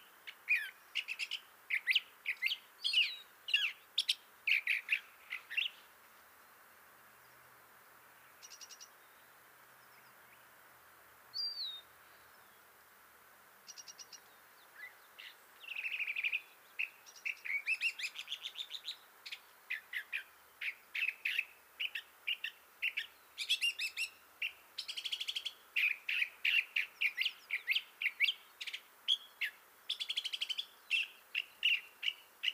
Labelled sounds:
California Thrasher (Toxostoma redivivum)
- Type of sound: song